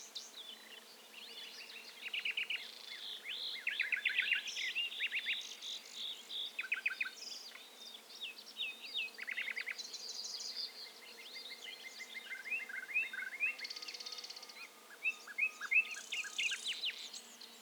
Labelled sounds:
Common Nightingale (Luscinia megarhynchos)
- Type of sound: song